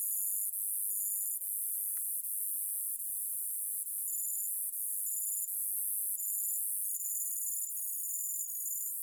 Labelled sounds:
Broad-tipped Conehead (Neoconocephalus triops)
- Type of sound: calling song
- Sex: male
- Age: adult
- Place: Lesser Antilles: Bonaire, Tera Barra, Netherlands
- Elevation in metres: 58
- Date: 2022-11-28 22:01